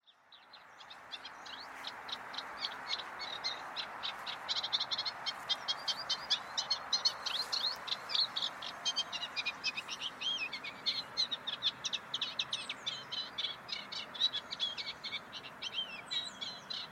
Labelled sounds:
Marsh Warbler (Acrocephalus palustris)
- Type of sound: song
- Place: Genneper Parken, Eindhoven, Noord-Brabant, Netherlands
- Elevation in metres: 20
- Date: 2020-06-23 06:48